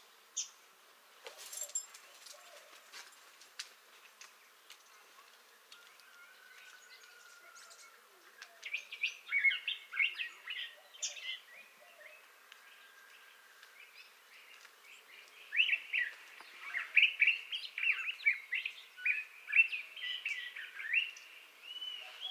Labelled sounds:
Curve-billed Thrasher (Toxostoma curvirostre)